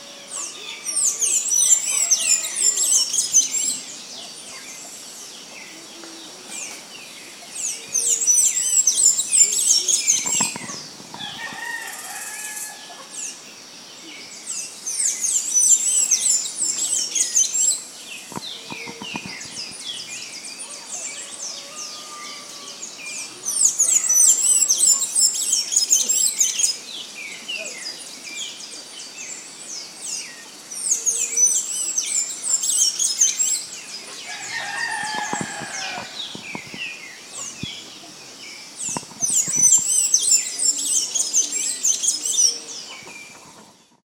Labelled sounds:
Blue-grey Tanager (Thraupis episcopus)
- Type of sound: song